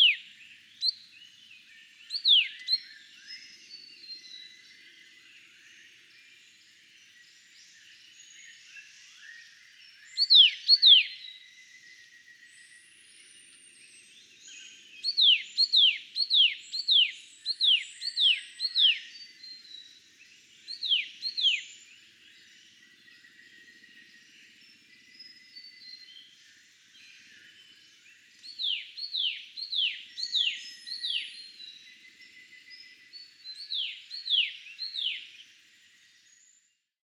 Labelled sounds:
Buff-breasted Babbler (Pellorneum tickelli)
- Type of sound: song